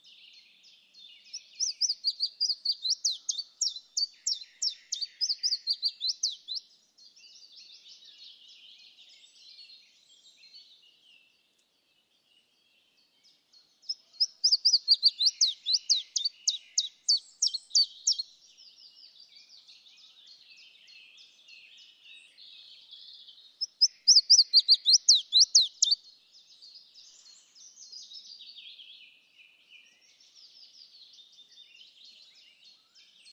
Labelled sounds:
Common Chiffchaff (Phylloscopus collybita)